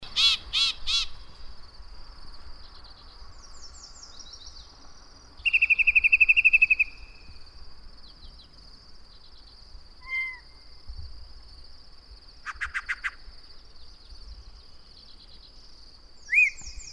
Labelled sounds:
Yellow-breasted Chat (Icteria virens)
- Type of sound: song
- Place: LCR 38E near Horsetooth MP, Fort Collins, Larimer Cty, Colorado, United States
- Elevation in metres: 1700
- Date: 2015-06-04 06:15
- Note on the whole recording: Extended cut of bird singing profusely along roadside in canyon. Occasional noise from passing cars, with pauses and interruptions. Bird was unfazed